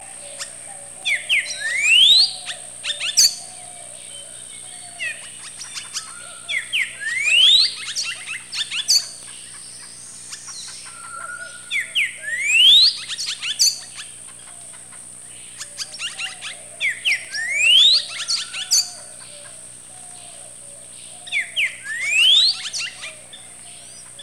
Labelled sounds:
Cinnamon-bellied Saltator (Saltator grandis)
- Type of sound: song
- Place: El Naranjo area, San Luis Potosí 200 -, Mexico
- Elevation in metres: 1100
- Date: 2000-06-06 09:00